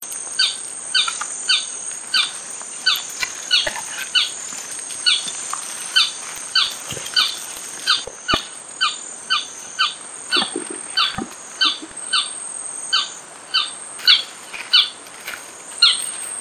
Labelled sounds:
Saffron-crested Tyrant-Manakin (Neopelma chrysocephalum)
- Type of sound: song
- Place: Presidente Figueiredo, Amazonas, Brazil
- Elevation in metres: 150
- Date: 2019-07-31 17:09
- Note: Estrato baixo, próximo a um igarapé em uma decida íngreme. Parece um Furnariidae. O canto me lembrou o Syndactyla dimidiata. Low stratum next to a stream on a steep descent. It looks like a Furnariidae. The song reminded me of Syndactyla dimidiata